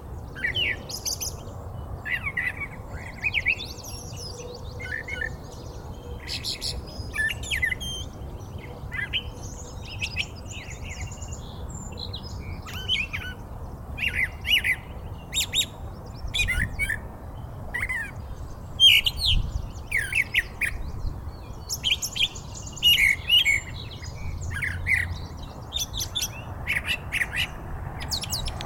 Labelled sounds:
Brown Thrasher (Toxostoma rufum)
- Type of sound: song